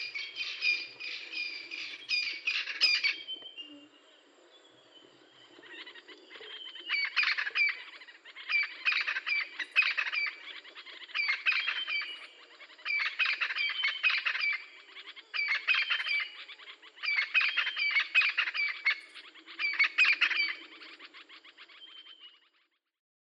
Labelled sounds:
Crested Francolin (Ortygornis sephaena)
- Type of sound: song